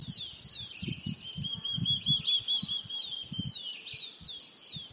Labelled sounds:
Large-tailed Antshrike (Mackenziaena leachii)
- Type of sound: song
- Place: Estação Ecológica Mata Preta, Abelardo Luz, Santa Catarina, Brazil
- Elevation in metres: 950
- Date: 2015-12-18 10:30